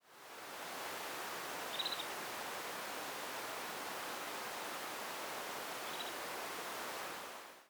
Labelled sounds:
Snow Bunting (Plectrophenax nivalis)
- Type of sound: flight call
- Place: Sääre, Saaremaa Parish, Saare County, Estonia
- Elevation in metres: 0
- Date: 2022-10-27 09:00